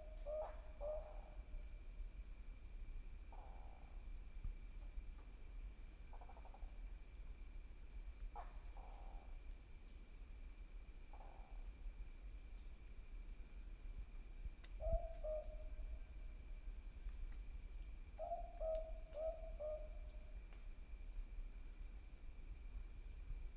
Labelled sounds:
Australian Boobook (Ninox boobook)
- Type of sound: song